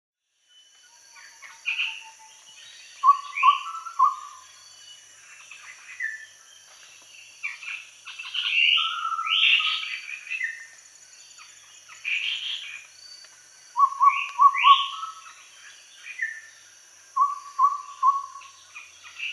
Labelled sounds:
Chestnut-rumped Babbler (Stachyris maculata)
- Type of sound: call, song
- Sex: female
- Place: Blau trail. Taman Negara, Pahang, Malaysia
- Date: 2014-06-02 08:30